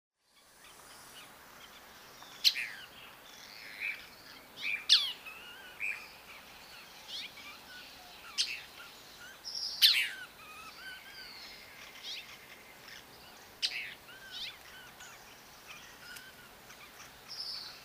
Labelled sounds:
Cassin's Kingbird (Tyrannus vociferans)
- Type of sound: call
- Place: by bridge on Bridge Road, Tubac, Arizona, United States
- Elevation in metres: 1000
- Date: 2019-07-22 09:54